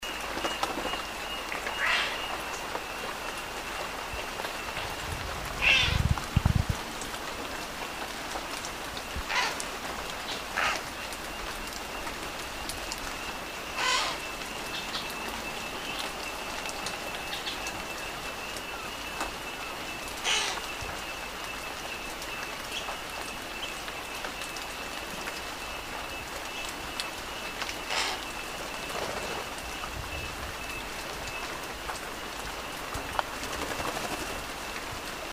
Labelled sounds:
Archbold's Bowerbird (Archboldia papuensis)
- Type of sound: call
- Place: Kumul Lodge, Enga province, Papua New Guinea
- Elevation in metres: 2750
- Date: 2009-08-17 11:00
- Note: Female, probably with fully grown imm